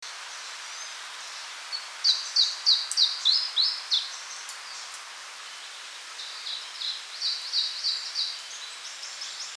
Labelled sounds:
Iberian Chiffchaff (Phylloscopus ibericus)
- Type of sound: song
- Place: Kuźnica, pucki, pomorskie, Poland
- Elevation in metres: 20
- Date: 2018-06-02 16:12